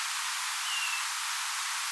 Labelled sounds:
European Golden Plover (Pluvialis apricaria)
- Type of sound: flight call
- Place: County Cork, Ireland
- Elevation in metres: 0
- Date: 2019-10-11 02:00
- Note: nocmig Plover??